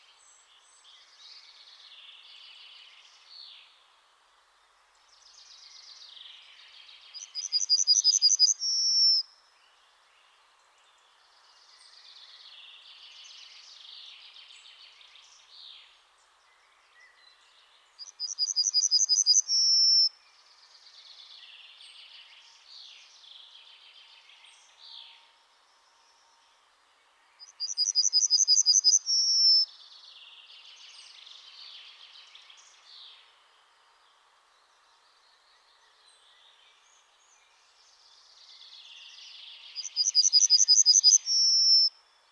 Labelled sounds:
Yellowhammer (Emberiza citrinella)
- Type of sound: song